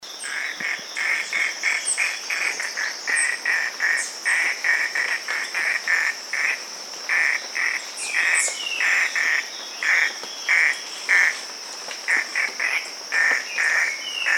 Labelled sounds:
Orange-fronted Barbet (Capito squamatus)
- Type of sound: call
- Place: ca 6.5 km east of Guallabillas, northwest Pichincha, Ecuador
- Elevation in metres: 900
- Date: 2009-06-03 08:57
- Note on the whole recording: Recording made after playback, but it was making the same calls spontanteously when I arrived. Too foggy to make out the sex of the bird! There are some wing whirs as it flies away at the end of the cut